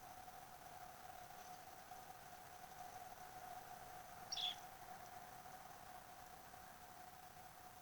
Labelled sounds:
Dunlin (Calidris alpina)
- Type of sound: call, flight call
- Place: Tacumshin Lake (East End), County Wexford, Ireland
- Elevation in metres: 0
- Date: 2023-12-03 23:30